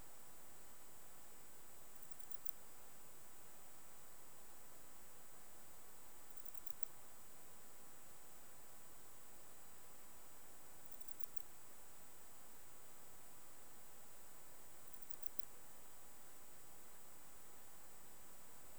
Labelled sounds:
Paros Bright Bush-cricket (Poecilimon paros)
- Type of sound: calling song